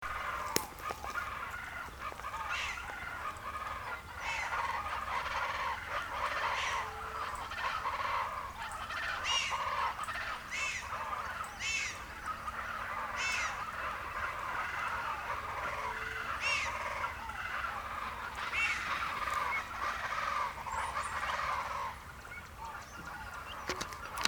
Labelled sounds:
White-bellied Chachalaca (Ortalis leucogastra)
- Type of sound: song
- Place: La Guayaba, Isla Zacate Grande, Valle, Honduras
- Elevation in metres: 110
- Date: 2016-04-23 07:00